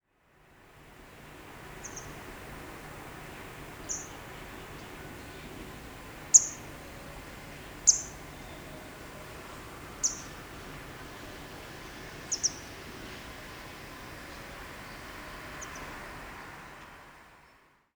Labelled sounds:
Grey Wagtail (Motacilla cinerea)
- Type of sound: call, flight call
- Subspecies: cinerea
- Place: Tianlin Community, Shanghai, China
- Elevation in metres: 10
- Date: 2023-01-02 09:07